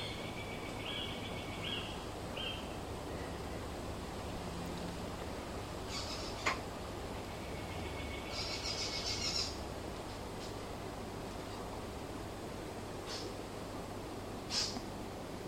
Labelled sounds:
Spectacled Monarch (Symposiachrus trivirgatus)
- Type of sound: call